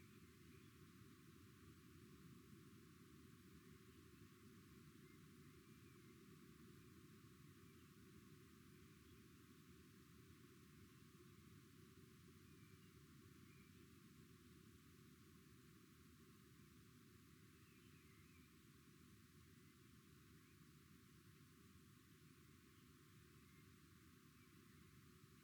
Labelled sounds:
Common Blackbird (Turdus merula)
- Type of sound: dawn song